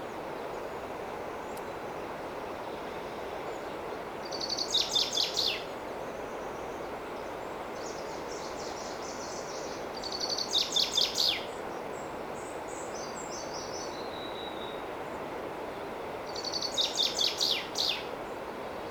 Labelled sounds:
Common Chaffinch (Fringilla coelebs)
- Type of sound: song